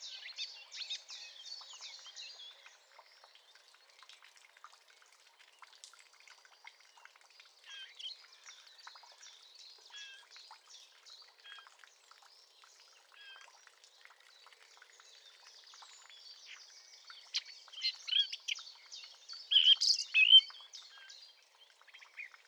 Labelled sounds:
Eurasian Blackcap (Sylvia atricapilla)